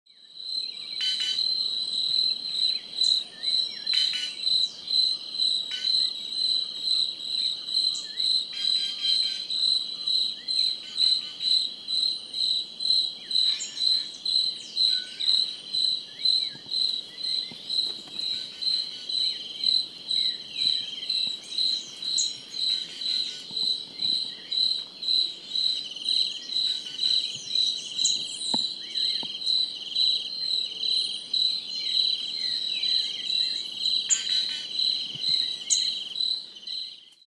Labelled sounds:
Inca Jay (Cyanocorax yncas)
- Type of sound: call
- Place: Zumba, Zamora Chinchipe, Ecuador
- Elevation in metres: 1800
- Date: 2016-02-16 07:00